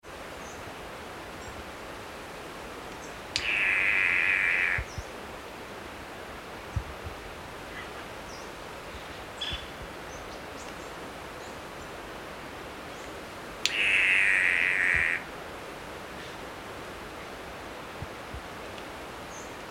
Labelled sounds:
Inca Jay (Cyanocorax yncas)
- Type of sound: call
- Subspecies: longirostris
- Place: Zamora-Chinchipe: Reserva Tapichalaca, near Q. Cristopher Parson, Ecuador
- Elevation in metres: 2000
- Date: 2004-02-06 08:40